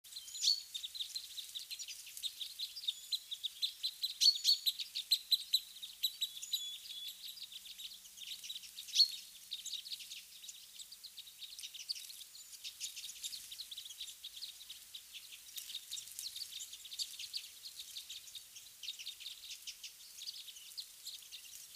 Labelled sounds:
Red Crossbill (Loxia curvirostra)
- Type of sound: call, flight call, song
- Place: refugio de la serpiente, estepa, Sevilla, Andalucía, Spain
- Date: 2015-12-21